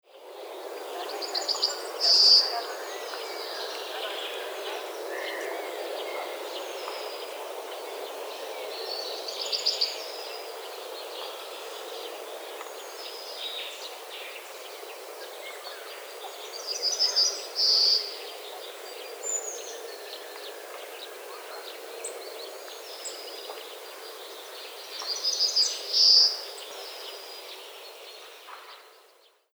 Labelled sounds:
Yellowhammer (Emberiza citrinella)
- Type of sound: song
- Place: Naturpark Stromberg-Heuchelberg, Baden-Württemberg, Germany
- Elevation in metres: 320
- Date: 2015-02-22
- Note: Edge of forest, morning